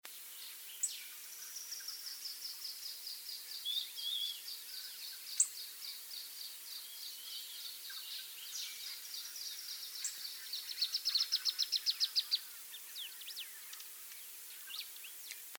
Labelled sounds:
Little Thornbird (Phacellodomus sibilatrix)
- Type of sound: song
- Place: Estancia Perforacion, Santa Cruz dept., Bolivia
- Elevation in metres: 480
- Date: 2001-09-27 06:30